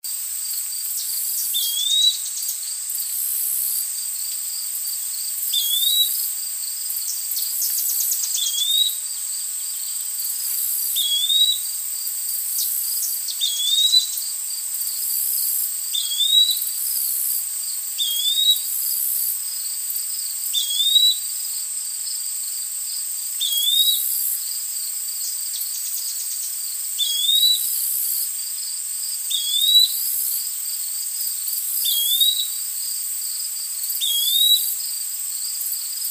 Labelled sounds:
Eastern Wood Pewee (Contopus virens)
- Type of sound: call
- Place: Tama (near Burlington), Des Moines, Iowa, United States
- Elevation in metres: 220
- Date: 2016-08-16 12:30